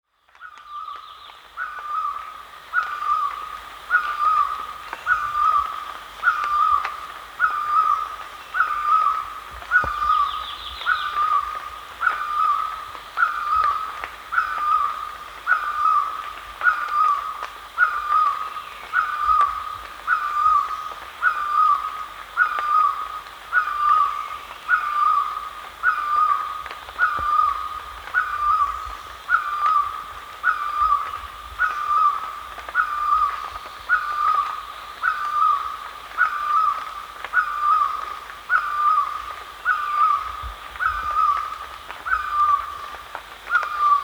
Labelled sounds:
Great Barbet (Psilopogon virens)
- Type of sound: song
- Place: Doi Chiang Dao, Thailand
- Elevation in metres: 500
- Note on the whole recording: male? score for single call